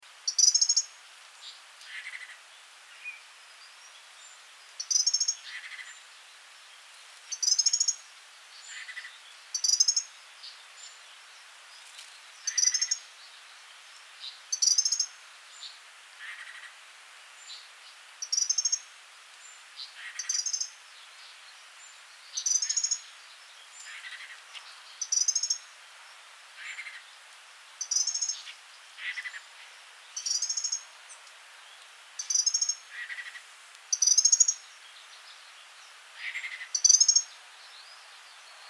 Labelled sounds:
African Dusky Flycatcher (Muscicapa adusta)
- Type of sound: call
- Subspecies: adusta
- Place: Harold Porter Botanical garden, Betty's Bay, Western Cape, South Africa
- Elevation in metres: 40
- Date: 2019-11-19 15:28